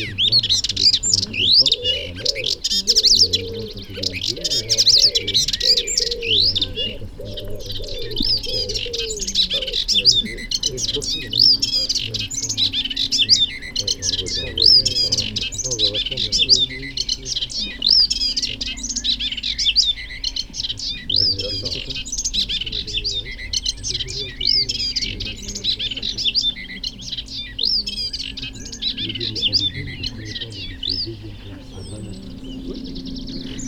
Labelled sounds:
Melodious Warbler (Hippolais polyglotta)
- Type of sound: song